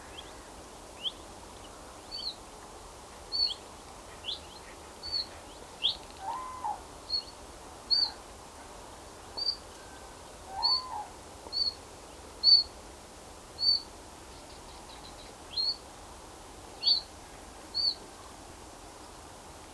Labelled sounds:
Common Chiffchaff (Phylloscopus collybita)
- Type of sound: call
- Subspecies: tristis
- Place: Arrondissement de Nîmes (near Le Cailar), Gard, Occitanie, France
- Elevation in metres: 0
- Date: 2022-11-21 09:45